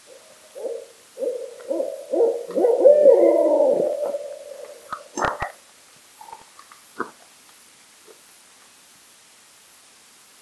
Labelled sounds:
Barred Owl (Strix varia)
- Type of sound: song
- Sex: male
- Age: adult
- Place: Juanita Lake Area, Siskiyou County, California, United States
- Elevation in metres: 1500
- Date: 2020-07-29 22:30